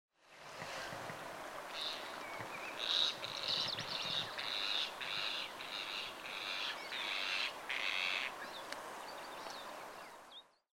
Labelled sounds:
Tibetan Partridge (Perdix hodgsoniae)
- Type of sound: song
- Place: Kanda Shan valley, Nangqian, Qinghai, China
- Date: 2019-07-13 16:00